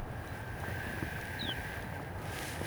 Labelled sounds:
Lapland Longspur (Calcarius lapponicus)
- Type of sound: flight call
- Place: Griffith Park (near Los Angeles), Los Angeles County, California, United States
- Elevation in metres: 300
- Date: 2022-11-13 08:00